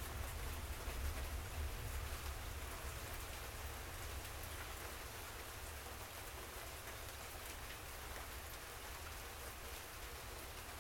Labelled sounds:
Ameline Swiftlet (Aerodramus amelis)
- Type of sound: masl approx echo location